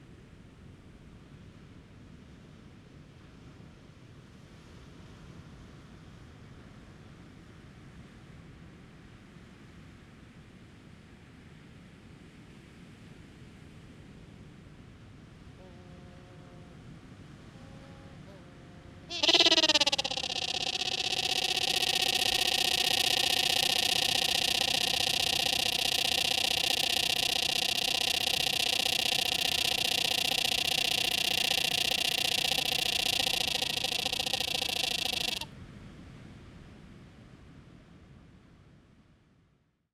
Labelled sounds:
Grey Petrel (Procellaria cinerea)
- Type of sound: song